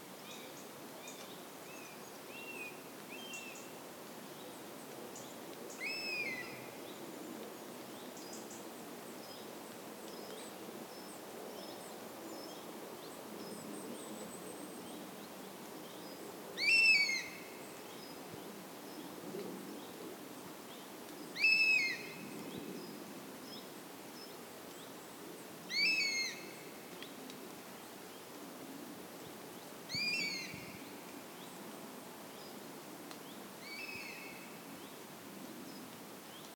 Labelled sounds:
European Honey Buzzard (Pernis apivorus)
- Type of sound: call